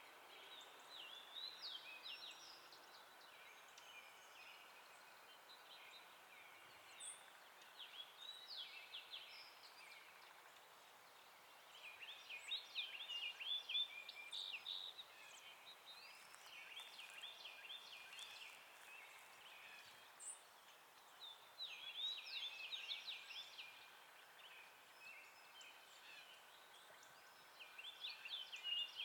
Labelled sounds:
Red Fox Sparrow (Passerella iliaca)